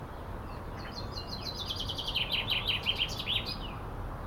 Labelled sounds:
Common Chaffinch (Fringilla coelebs)
- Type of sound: song
- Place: Sainte-Foy-d'Aigrefeuille, Haute-Garonne, Occitanie, France
- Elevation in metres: 170
- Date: 2019-05-14 07:30